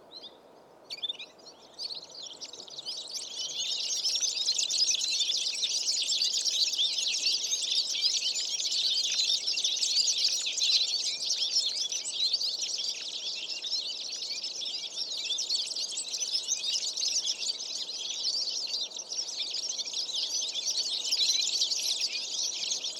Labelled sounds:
Cape Canary (Serinus canicollis)
- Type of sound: song